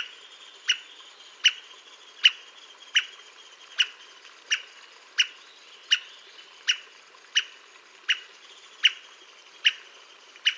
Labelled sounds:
American Three-toed Woodpecker (Picoides dorsalis)
- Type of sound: call